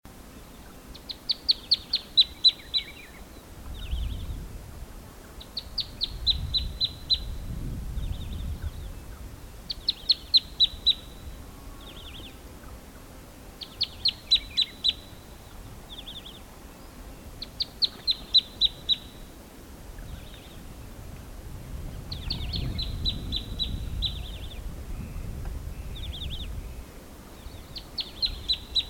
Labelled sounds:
Chaco Earthcreeper (Tarphonomus certhioides)
- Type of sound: song
- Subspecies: luscinia
- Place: La Rioja: RP 25 (2), Argentina
- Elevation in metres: 334
- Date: 2019-10-31 19:00
- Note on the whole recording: First 54 s natural, rest after playback